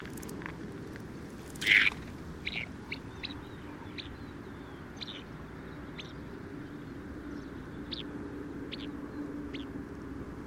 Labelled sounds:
Oriental Skylark (Alauda gulgula)
- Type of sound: call
- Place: Sohar Sun Farm, Oman
- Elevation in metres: 20
- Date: 2010-01-04 12:37
- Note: Calls of a single bird when flushed